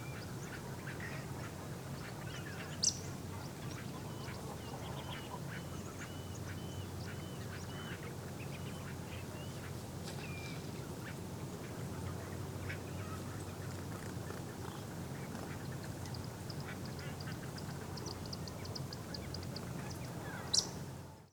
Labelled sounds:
Pied Kingfisher (Ceryle rudis)
- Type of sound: flight call